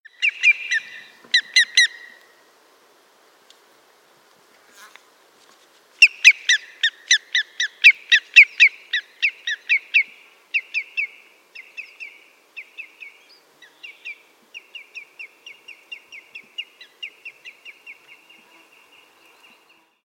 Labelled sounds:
Common Greenshank (Tringa nebularia)
- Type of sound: alarm call, call, flight call
- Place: Lierne, Trøndelag, Norway
- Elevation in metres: 400
- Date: 2020-06-19 18:30